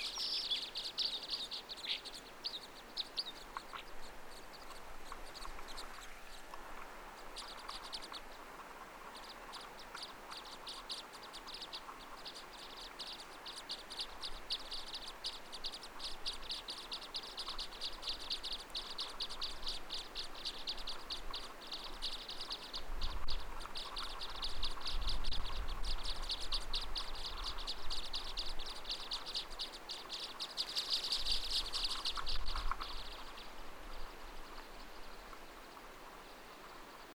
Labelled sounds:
Red Crossbill (Loxia curvirostra)
- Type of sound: call